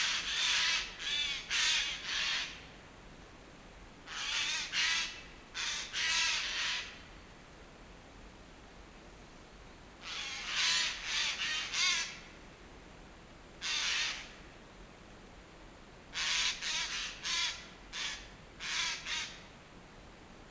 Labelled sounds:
Eurasian Jay (Garrulus glandarius)
- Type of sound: alarm call